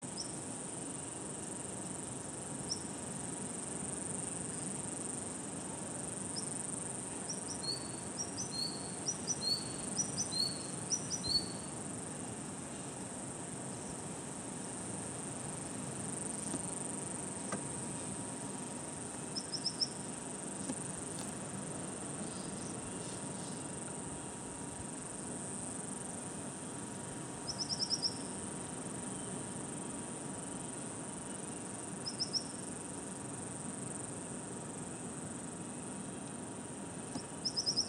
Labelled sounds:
White-throated Honeyeater (Melithreptus albogularis)
- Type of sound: song
- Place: Yorkeys Knob, Queensland, Australia
- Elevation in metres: 10
- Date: 2014-02-23 11:30
- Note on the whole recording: Recording unmodified. Along far end of esplanade. Seemed to be coming from tall trees bordering beach